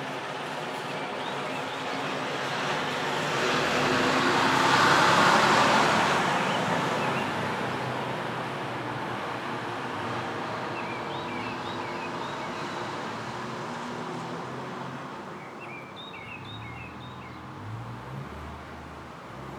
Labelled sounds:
Common Blackbird (Turdus merula)
- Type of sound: song